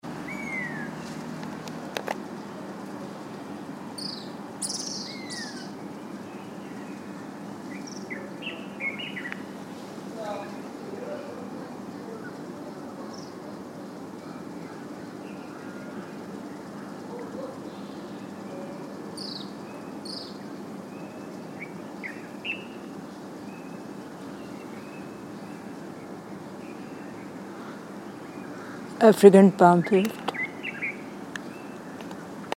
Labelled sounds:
African Palm Swift (Cypsiurus parvus)
- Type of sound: call
- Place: Victoria Falls, Hwange, Matabeleland North Province, Zimbabwe
- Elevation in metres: 950
- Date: 2019-10-22 06:30